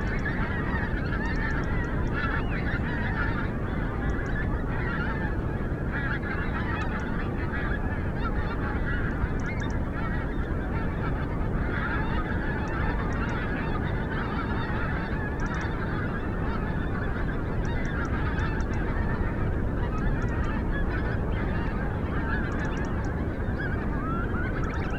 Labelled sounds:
Pink-footed Goose (Anser brachyrhynchus)